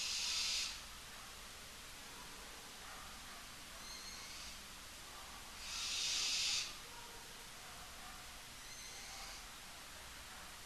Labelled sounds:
Western Barn Owl (Tyto alba)
- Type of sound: begging call